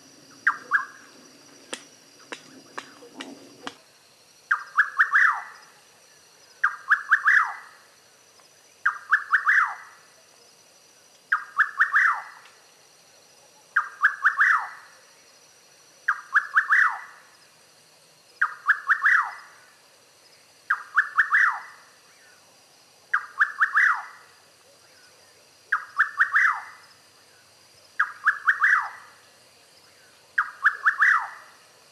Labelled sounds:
Rufous Nightjar (Antrostomus rufus)
- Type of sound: song